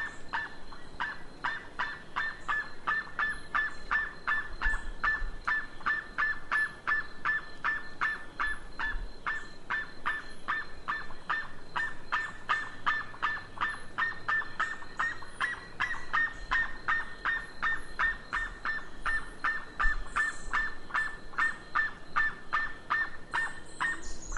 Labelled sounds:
Cauca Guan (Penelope perspicax)
- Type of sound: call